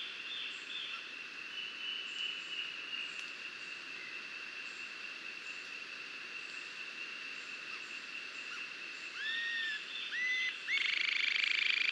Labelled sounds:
Yellow-billed Jacamar (Galbula albirostris)